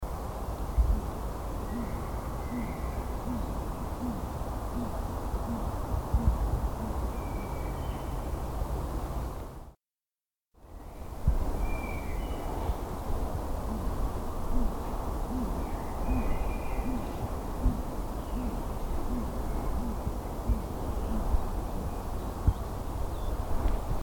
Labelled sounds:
Great Grey Owl (Strix nebulosa)
- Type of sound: song
- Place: Västerås, Sweden
- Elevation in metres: 50
- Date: 2010-04-01 19:30
- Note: Calling intensively before sunset